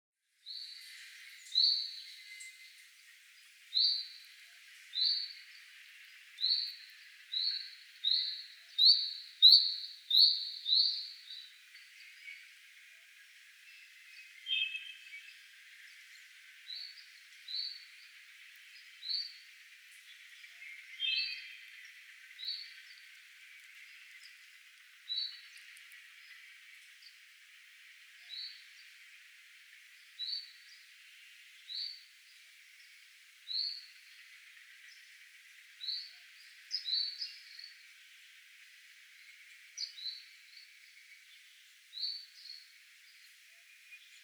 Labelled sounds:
White-rumped Munia (Lonchura striata)
- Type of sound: call, flight call
- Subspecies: swinhoei
- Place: Tianlin Community, Shanghai, China
- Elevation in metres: 10
- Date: 2021-05-16 11:30